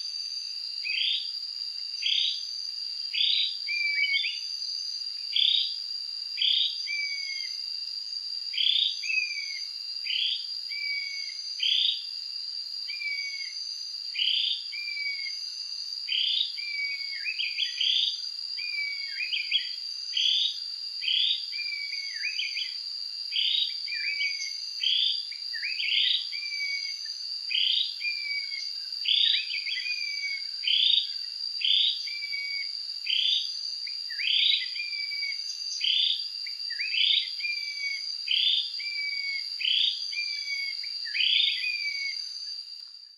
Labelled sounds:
Buff-breasted Babbler (Pellorneum tickelli)